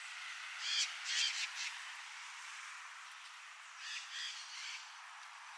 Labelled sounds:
Red-shouldered Macaw (Diopsittaca nobilis)
- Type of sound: flight call, song
- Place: Campo Grande, Mato Grosso do Sul, Brazil
- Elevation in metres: 650
- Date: 2017-04-08 08:00
- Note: Recording high-pass filtered and spliced. Urban parkland near forest reserve